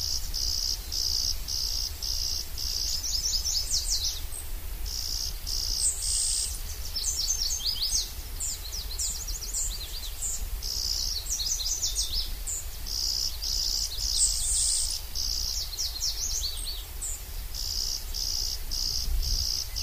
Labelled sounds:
Clay-colored Sparrow (Spizella pallida)
- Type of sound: song